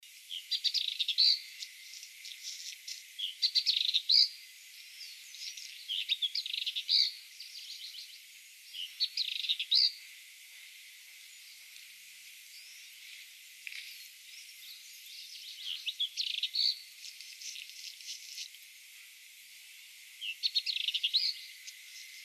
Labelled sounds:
Black Redstart (Phoenicurus ochruros)
- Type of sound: song
- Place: Tareshi Qinghai province, China
- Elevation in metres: 3200
- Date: 2008-08-03 10:00